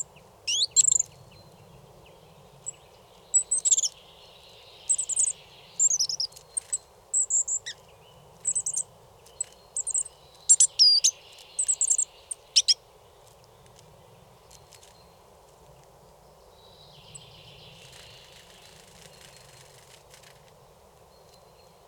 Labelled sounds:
Goldcrest (Regulus regulus)